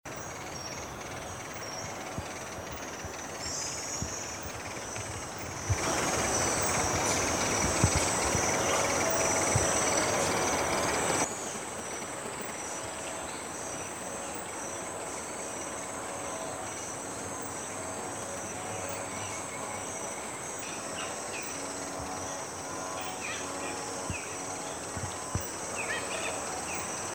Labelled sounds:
Stripe-cheeked Woodpecker (Piculus callopterus)
- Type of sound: begging call
- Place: Altos del Torreón, Altos de Cerro Azul, Panama
- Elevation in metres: 800
- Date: 2013-05-16 14:30
- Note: Chattering sound of very young birds on arrival of female at nest. Unfortunately the nest was invaded by army ants on May 19 and - perhaps as a result - the young were dead by May 22 (parents removed 2 bodies)